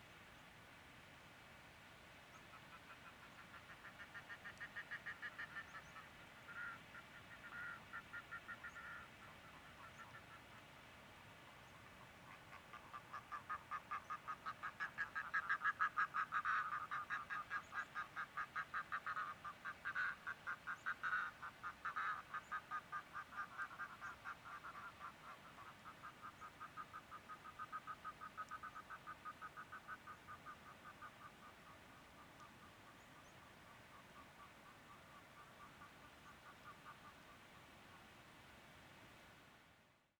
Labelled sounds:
Red-throated Loon (Gavia stellata)
- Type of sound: flight call